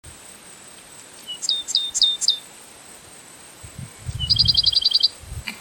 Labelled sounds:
Grass Wren (Cistothorus platensis)
- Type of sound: song
- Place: Brasília, Altiplano leste, Distrito Federal, Brazil
- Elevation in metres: 1000
- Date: 2017-10-07 17:11